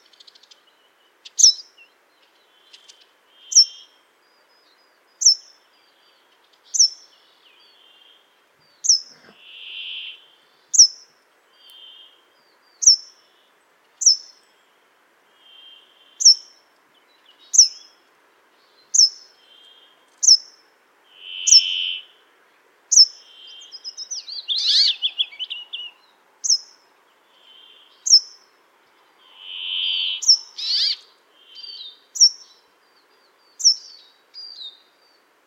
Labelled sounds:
Brambling (Fringilla montifringilla)